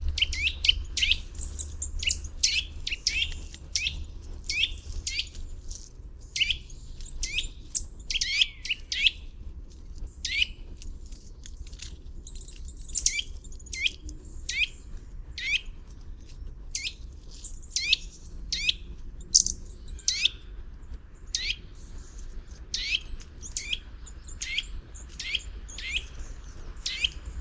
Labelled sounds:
Eurasian Nuthatch (Sitta europaea)
- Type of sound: call
- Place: Oostereng, Netherlands
- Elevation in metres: 50
- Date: 2011-10-29